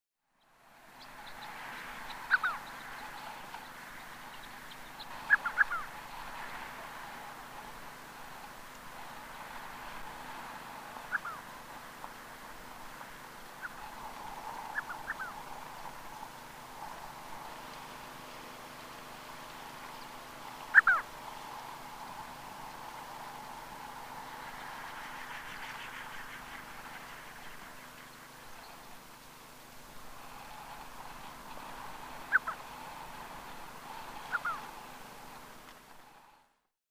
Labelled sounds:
Spotted Sandgrouse (Pterocles senegallus)
- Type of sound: flight call
- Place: Muntasar Oasis, Dhofar Governorate, Oman
- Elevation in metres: 130
- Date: 2023-01-23 09:30